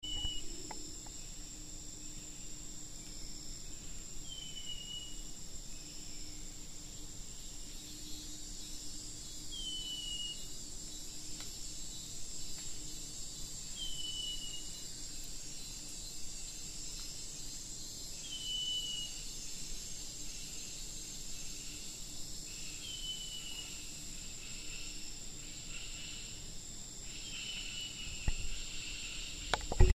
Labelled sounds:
Collared Gnatwren (Microbates collaris)
- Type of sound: song
- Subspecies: torquatus
- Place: zone militaire avant frontière, Saint-Georges, French Guiana
- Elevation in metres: 40
- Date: 2021-02-04 09:30